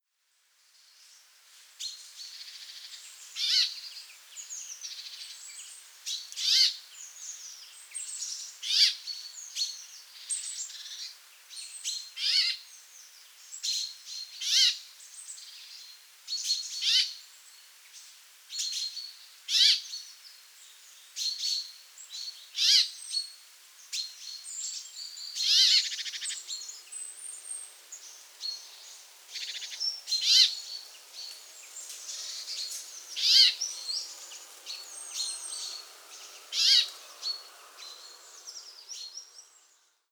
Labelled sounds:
Brambling (Fringilla montifringilla)
- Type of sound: call
- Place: Egmond-Binnen, Bergen, Noord-Holland, Netherlands
- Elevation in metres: 20
- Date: 2018-10-06 11:00